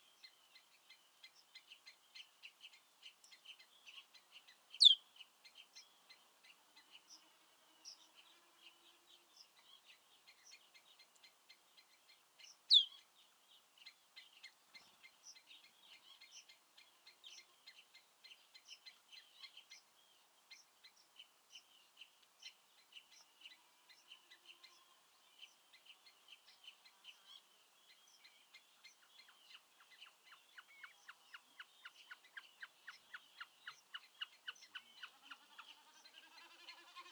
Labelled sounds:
Snow Bunting (Plectrophenax nivalis)